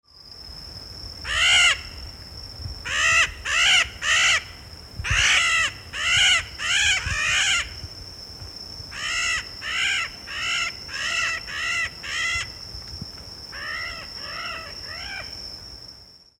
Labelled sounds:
Golden-collared Macaw (Primolius auricollis)
- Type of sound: flight call
- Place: Jujuy: PN Calilegua: Aguas Negras, Argentina
- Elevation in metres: 600
- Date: 2000-02-25 09:15
- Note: Tape ref. (A 437-453)